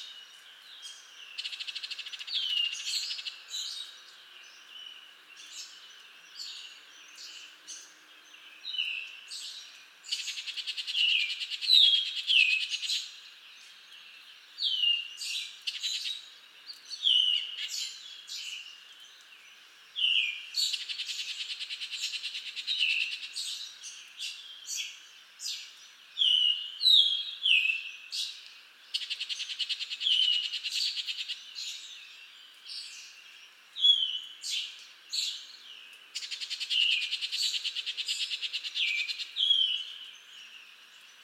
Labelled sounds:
Black-backed Oriole (Icterus abeillei)
- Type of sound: call